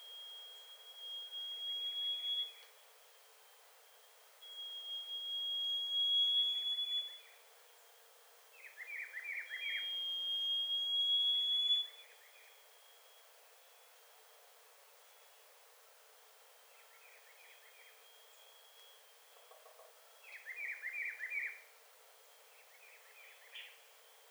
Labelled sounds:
Black-and-gold Cotinga (Lipaugus ater)
- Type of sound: song